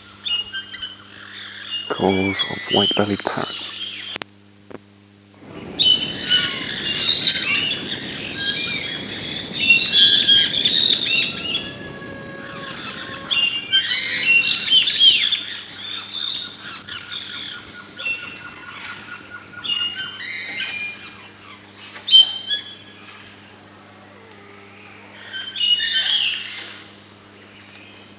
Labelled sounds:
White-bellied Parrot (Pionites leucogaster)
- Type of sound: call